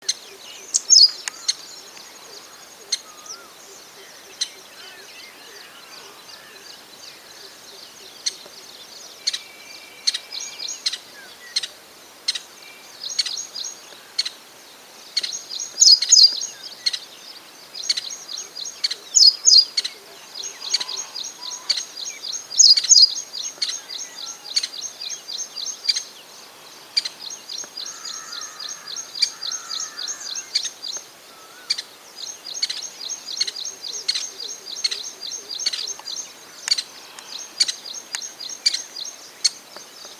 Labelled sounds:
Yellow-crowned Woodpecker (Leiopicus mahrattensis)
- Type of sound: call
- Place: Nandur-madhyameshwar Bird Sanctuary, Nashik, Maharashtra, India
- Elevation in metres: 550
- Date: 2012-04-15 08:30